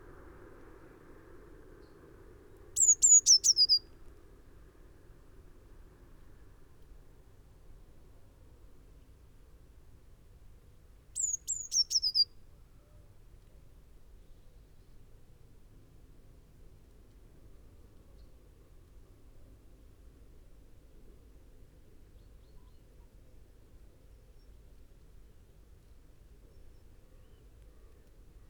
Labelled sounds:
Eurasian Blue Tit (Cyanistes caeruleus)
- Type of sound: song
- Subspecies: obscurus
- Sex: male
- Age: adult
- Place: Ryedale District (near Helperthorpe), North Yorkshire, England, United Kingdom
- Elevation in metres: 80
- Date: 2021-01-24 07:45
- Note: Blue tit call ... dpa 4060s in parabolic to MixPre3 ... not edited ... background noise ... bird foraging ... call change ... 0:55 ... 2:15